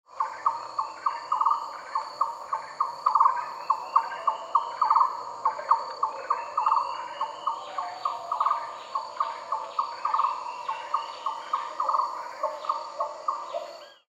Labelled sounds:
Yellow-crowned Barbet (Psilopogon henricii)